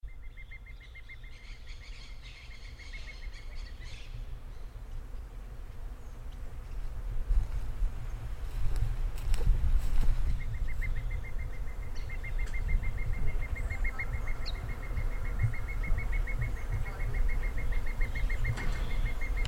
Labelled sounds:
Great Black Hawk (Buteogallus urubitinga)
- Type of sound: flight call
- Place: Faxinal Preto, São José dos Ausentes, Rio Grande do Sul, Brazil
- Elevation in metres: 1200
- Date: 2014-07-30 11:30
- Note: Flying above Araucaria forest